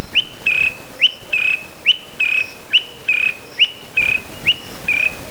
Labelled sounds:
Greater Honeyguide (Indicator indicator)
- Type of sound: song
- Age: adult
- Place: West Kanyada (near Rodi Kopany), Asego, Homa Bay County, Kenya
- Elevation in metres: 1400
- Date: 2023-06-04 07:00